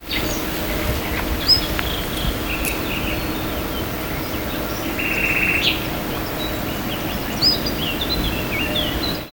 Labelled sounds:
Common Chiffchaff (Phylloscopus collybita)
- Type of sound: call
- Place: Virgilio (near Virgiliana), Provincia di Mantova, Lombardia, Italy
- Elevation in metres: 20
- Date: 2020-06-13 07:30
- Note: Two calls: at 0:01,5 and 0:07,5. Call similar in the waveform to the following "Traingular call": XC496637 XC496638. Thanks to Alessandro Pavesi for the consultation